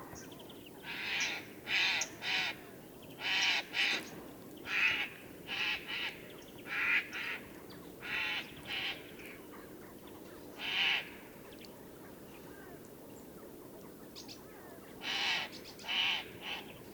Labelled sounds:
Eurasian Jay (Garrulus glandarius)
- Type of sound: song